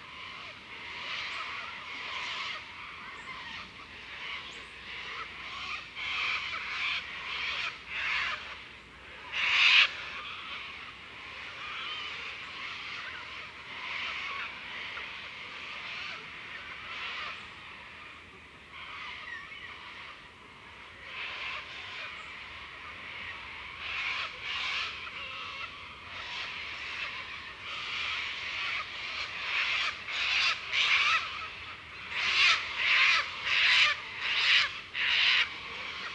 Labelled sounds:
Sulphur-crested Cockatoo (Cacatua galerita)